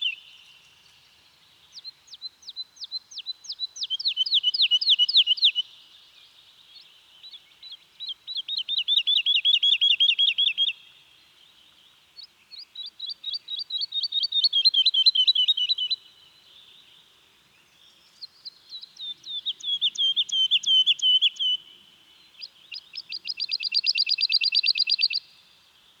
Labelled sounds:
Woodlark (Lullula arborea)
- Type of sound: song